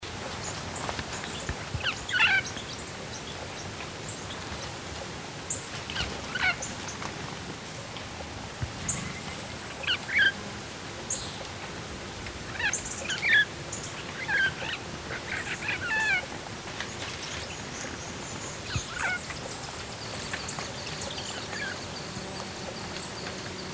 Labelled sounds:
Scaly-naped Amazon (Amazona mercenarius)
- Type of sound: flight call
- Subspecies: canipalliata
- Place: Magdalena: San Lorenzo ridge, Sierra Nevada de Santa Marta, Colombia
- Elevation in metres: 2220
- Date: 2007-02-07 08:12